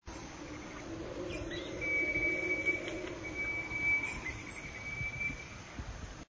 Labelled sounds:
Whistling Heron (Syrigma sibilatrix)
- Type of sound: call
- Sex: female, male
- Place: Laguna Corá, Bermejo Department, Chaco Province, Argentina
- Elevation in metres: 50
- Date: 2000-08-19 17:30
- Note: Calls of one heron flying over Copernicia alba palms. Howler monkeys in background